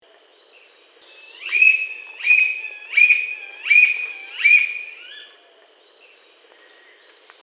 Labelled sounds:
Uniform Woodcreeper (Hylexetastes uniformis)
- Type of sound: song
- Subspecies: uniformis
- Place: Cristalino Jungle Lodge, MT, Brazil
- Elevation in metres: 250
- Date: 2009-10-06 09:00
- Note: song from a bird at an army antswarm